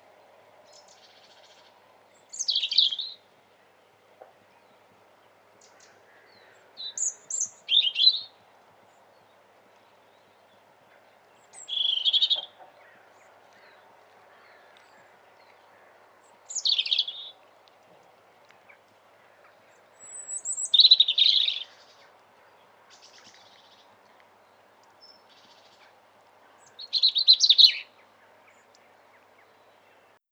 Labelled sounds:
European Robin (Erithacus rubecula)
- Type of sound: song
- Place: Arrondissement de Brest (near Trémaouézan), Finistere, Brittany, France
- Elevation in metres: 90
- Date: 2024-01-07 08:23
- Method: in the hand